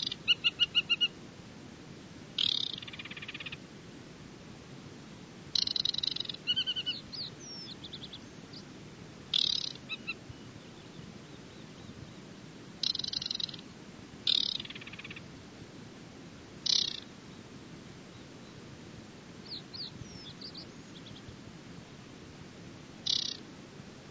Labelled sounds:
Aquatic Warbler (Acrocephalus paludicola)
- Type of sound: song